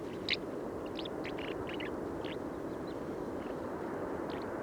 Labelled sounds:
Eurasian Skylark (Alauda arvensis)
- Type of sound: flight call
- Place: Fort-Mahon-Plage, Somme, Hauts-de-France, France
- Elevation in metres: 0
- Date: 2018-12-28 09:00